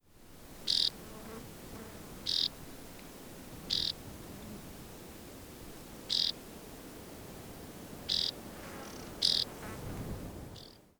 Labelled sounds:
Great Grey Shrike (Lanius excubitor)
- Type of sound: call
- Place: Bir Soltane, Matmata, Gabès, Tunisia
- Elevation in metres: 190
- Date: 2016-02-18 11:50